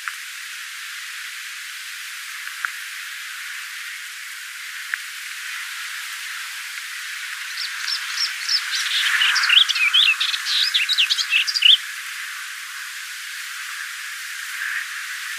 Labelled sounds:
Melodious Warbler (Hippolais polyglotta)
- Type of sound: song